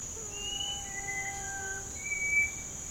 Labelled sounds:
Sooty-capped Babbler (Malacopteron affine)
- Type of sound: song
- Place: Malaysia Borneo, Sabah, Danau Girang Research Station, secondary forest by the Kinabatangan River, Malaysia
- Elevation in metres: 50
- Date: 2009-09-13 7:30